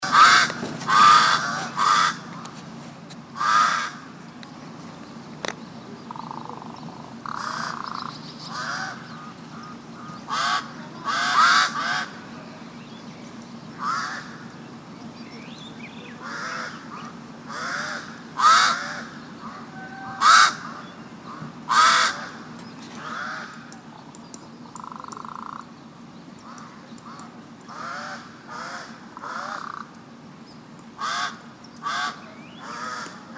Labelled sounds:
Pied Crow (Corvus albus)
- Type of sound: call
- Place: Malewa, Naivasha, Nakuru County, Kenya
- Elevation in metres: 1900
- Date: 2019-09-17 07:00